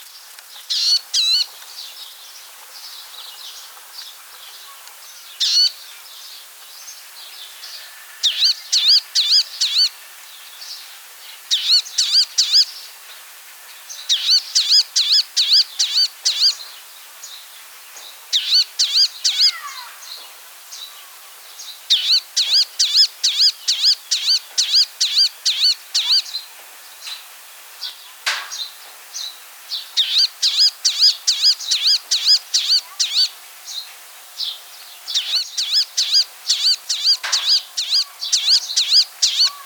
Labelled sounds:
Palestine Sunbird (Cinnyris osea)
- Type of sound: call
- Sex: male
- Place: Har Hanegev Hadromi, Be'er Sheva, South District, Israel
- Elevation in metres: 190
- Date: 2016-04-14 09:14